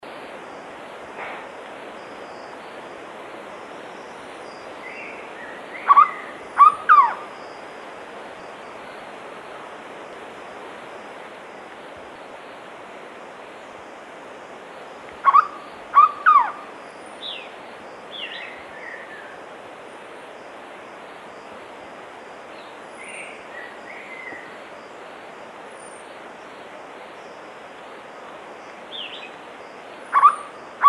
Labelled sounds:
Hooded Berryeater (Carpornis cucullata)
- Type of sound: call, song, aggressive call
- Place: Rio Taquari, Parati, Rio de Janeiro, Brazil
- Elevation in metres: 635
- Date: 1997-11-01 8:20